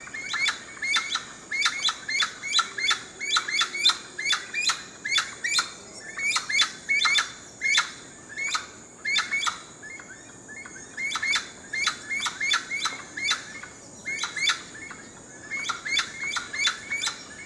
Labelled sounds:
Grey-headed Chachalaca (Ortalis cinereiceps)
- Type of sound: call
- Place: Cahuita, Limón Province, Costa Rica
- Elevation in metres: 10
- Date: 2018-02-26 17:00
- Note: small party in bushes